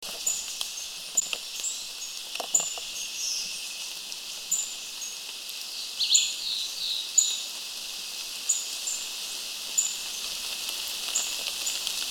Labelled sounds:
White-browed Foliage-gleaner (Anabacerthia amaurotis)
- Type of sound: call
- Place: São Miguel Arcanjo, São Paulo, Brazil
- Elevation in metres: 800
- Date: 2015-10-25 07:00